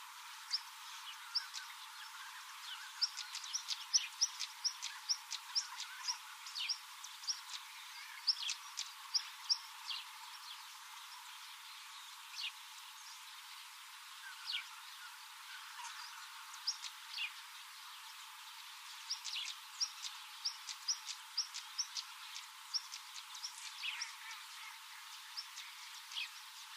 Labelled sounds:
European Stonechat (Saxicola rubicola)